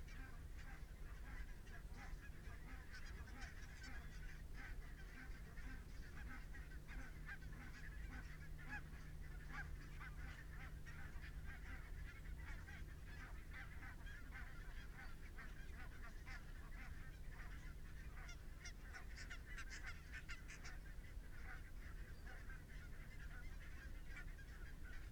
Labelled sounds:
Barnacle Goose (Branta leucopsis)